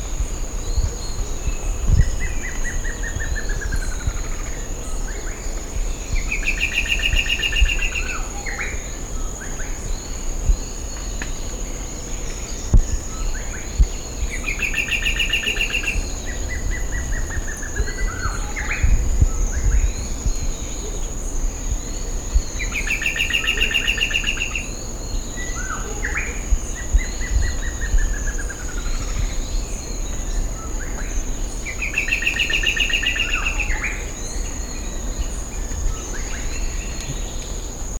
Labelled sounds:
Western Fire-eye (Pyriglena maura)
- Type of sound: song